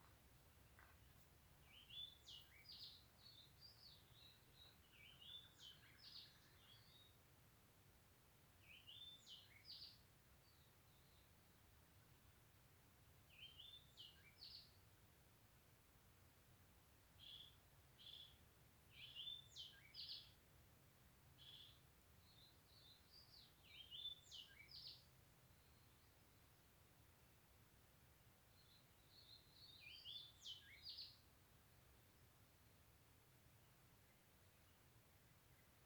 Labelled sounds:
Happy Wren (Pheugopedius felix)
- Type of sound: song
- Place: Estacion biologica de Chamela, Jalisco, Mexico
- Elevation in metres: 60
- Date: 2019-05-04 09:00
- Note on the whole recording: 1 individual moving and singing in the bush. Recorded with Samsung A7, original in wav format, not modified